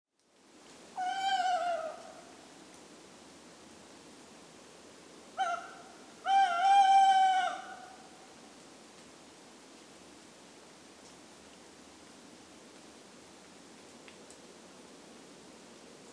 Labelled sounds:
Tawny Owl (Strix aluco)
- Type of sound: song
- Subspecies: willkonskii
- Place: Ziarat, Golestan Province, Iran
- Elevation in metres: 1200
- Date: 2022-04-26 23:10
- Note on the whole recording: m10 + clippy em272